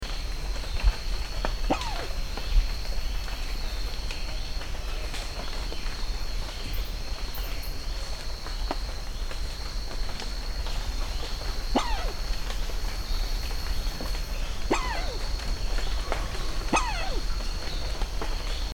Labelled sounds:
Bare-faced Curassow (Crax fasciolata)
- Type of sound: call
- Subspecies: fasciolata
- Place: Cristalino Jungle Lodge, MT, Brazil
- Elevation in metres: 250
- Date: 2006-04-19 05:55
- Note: a female on the ground near river edge